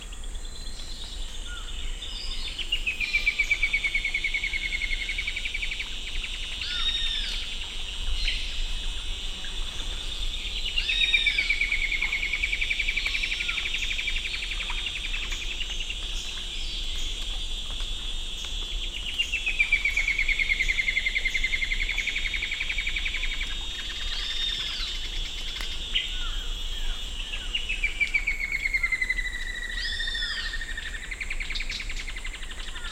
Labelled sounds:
Striped Woodcreeper (Xiphorhynchus obsoletus)
- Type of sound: song, subsong
- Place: Area Protegida y Reserva Natural Aquicuana, Bolivia
- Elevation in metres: 140
- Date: 2021-08-18 10:09